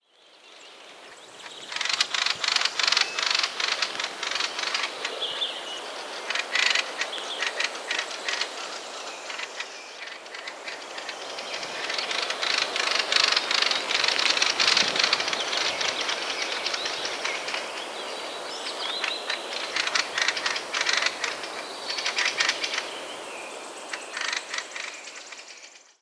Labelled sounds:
Fieldfare (Turdus pilaris)
- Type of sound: call
- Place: Särna, Dalarna, Sweden
- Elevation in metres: 440
- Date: 2015-06-03 07:00